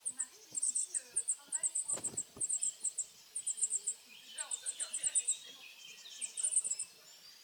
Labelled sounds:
Cirl Bunting (Emberiza cirlus)
- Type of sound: begging call
- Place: Arrondissement de Lons-le-Saunier (near Arlay), Jura, Bourgogne-Franche-Comté, France
- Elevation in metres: 240
- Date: 2023-05-26 12:30